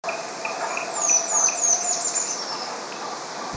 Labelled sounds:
Montane Woodcreeper (Lepidocolaptes lacrymiger)
- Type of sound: song, a single song
- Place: Bolivia Cochabamba: 1 km NE Saila Pata, Ayopaya range, Bolivia
- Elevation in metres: 3200
- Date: 1997-10-13 18:40